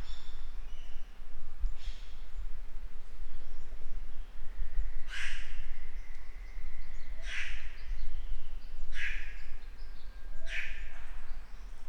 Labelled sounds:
Satin Bowerbird (Ptilonorhynchus violaceus)
- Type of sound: call